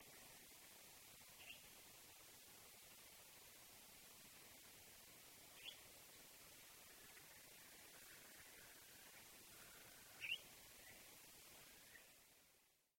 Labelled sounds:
Spotted Redshank (Tringa erythropus)
- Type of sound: call
- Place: La Faute-sur-Mer, Vendée, Pays de la Loire, France
- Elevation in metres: 0
- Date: 2021-01-03 09:30